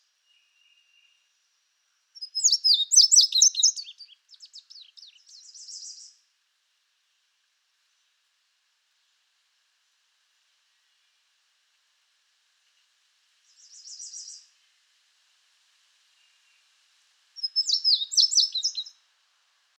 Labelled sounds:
Indigo Bunting (Passerina cyanea)
- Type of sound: song